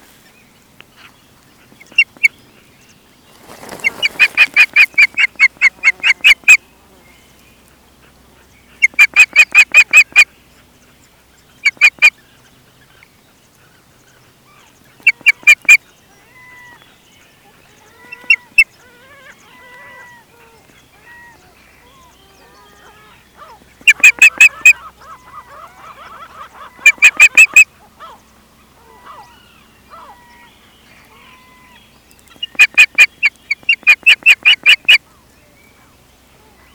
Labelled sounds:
Western Osprey (Pandion haliaetus)
- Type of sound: call